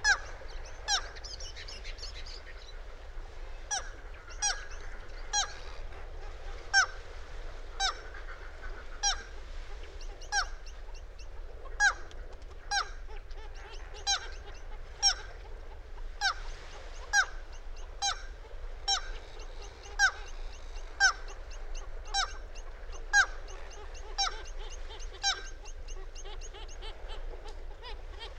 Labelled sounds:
Black-legged Kittiwake (Rissa tridactyla)
- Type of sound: call